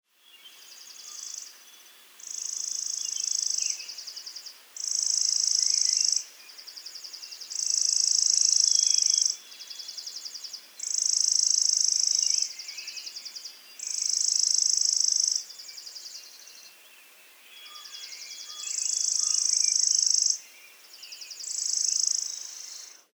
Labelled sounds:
Chipping Sparrow (Spizella passerina)
- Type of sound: song
- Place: Tadoussac, La Haute-Côte-Nord, Québec, Canada
- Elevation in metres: 70
- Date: 2016-06-24 04:06
- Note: Habitat: garden, mature mixed forest